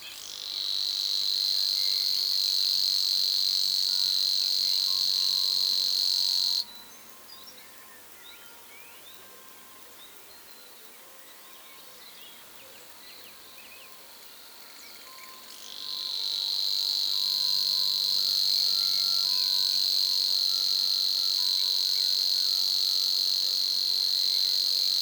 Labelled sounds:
Savi's Warbler (Locustella luscinioides)